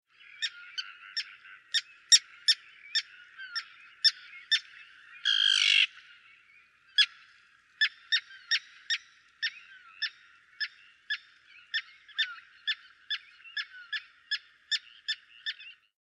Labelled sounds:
Common Tern (Sterna hirundo)
- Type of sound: alarm call
- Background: Grote Stern)
- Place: Voorhaven Zeebrugge, West-Vlaanderen, Belgium
- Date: 2007-05-20 09:40